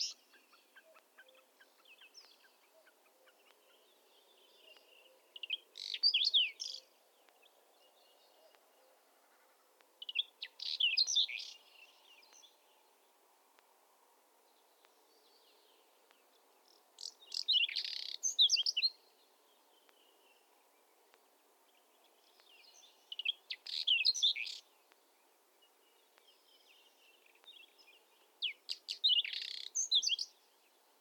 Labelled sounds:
Whinchat (Saxicola rubetra)